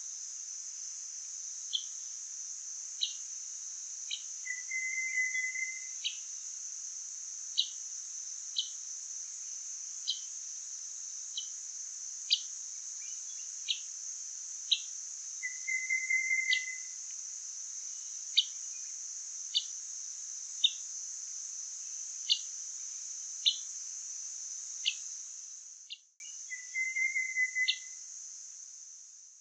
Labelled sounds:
Grey-crowned Warbler (Phylloscopus tephrocephalus)
- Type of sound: call